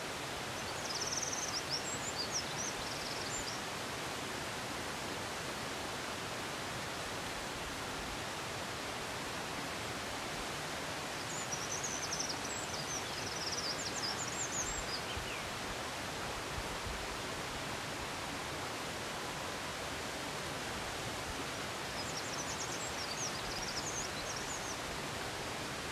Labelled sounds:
Eurasian Wren (Troglodytes troglodytes)
- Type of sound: song
- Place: Yubeng Village, Diqing, Yunnan, China
- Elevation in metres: 3100
- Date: 2022-01-11 10:01